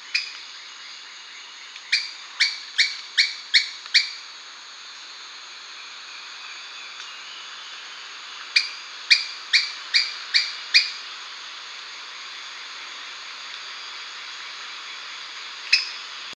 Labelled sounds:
Helmeted Pygmy Tyrant (Lophotriccus galeatus)
- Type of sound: call